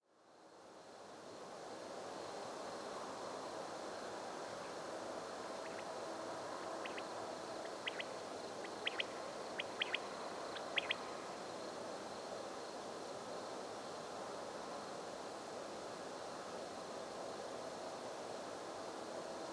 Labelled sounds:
Common Quail (Coturnix coturnix)
- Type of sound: nocturnal flight call
- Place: Tarnos, Landes, Nouvelle-Aquitaine, France
- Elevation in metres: 40
- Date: 2023-05-27 02:50